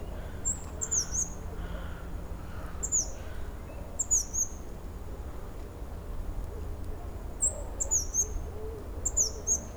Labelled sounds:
Chestnut-vented Conebill (Conirostrum speciosum)
- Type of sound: song
- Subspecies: speciosum
- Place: Rio João Mendes, Niterói, Rio de Janeiro, Brazil
- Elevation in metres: 0
- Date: 2020-07-25 09:45